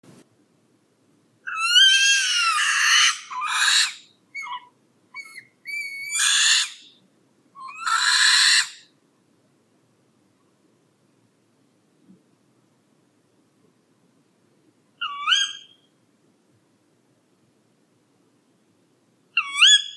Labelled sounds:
Tawny Owl (Strix aluco)
- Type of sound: call
- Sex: female
- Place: Augsburg, Siebenbrunn-Süd north, Germany
- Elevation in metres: 500
- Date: 2017-10-13 05:30